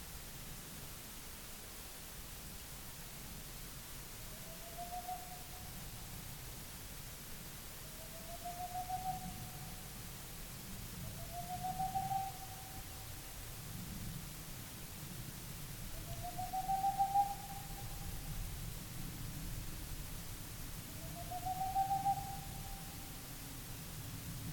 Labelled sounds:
Boreal Owl (Aegolius funereus)
- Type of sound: song